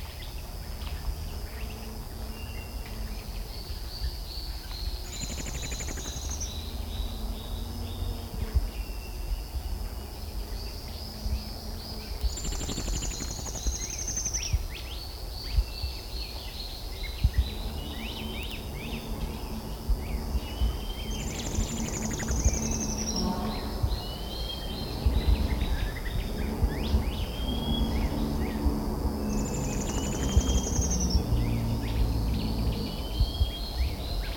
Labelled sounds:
Rufous-backed Stipplethroat (Epinecrophylla haematonota)
- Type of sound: call, song
- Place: Orellana: 'Maxus' road km 37 (27 km SSE Pompeya), Ecuador
- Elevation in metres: 250
- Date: 1994-07-11